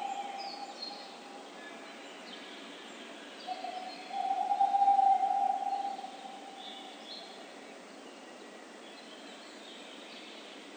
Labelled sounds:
Tawny Owl (Strix aluco)
- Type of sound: song